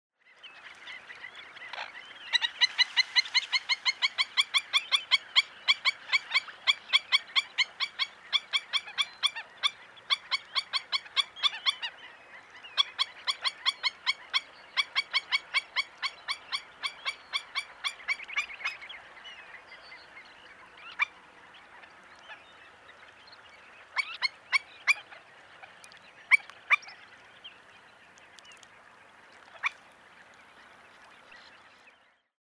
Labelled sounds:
Black-necked Stilt (Himantopus mexicanus)
- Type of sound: call
- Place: Viera Wetlands, Florida, United States
- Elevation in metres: 10
- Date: 2014-05-06 12:55
- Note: just after many shorebirds had flown, single Black-necked Stilt called. on mud flats created by drying up sewage pond